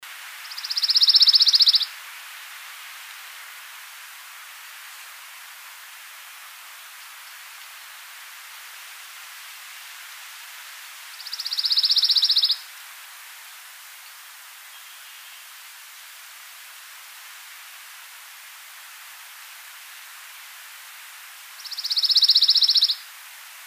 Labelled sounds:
Pine Warbler (Setophaga pinus)
- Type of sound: song
- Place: Morton Arboretum, DuPage County, Illinois, United States
- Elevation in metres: 220
- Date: 2016-05-15 09:15
- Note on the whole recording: Same individual as XC316727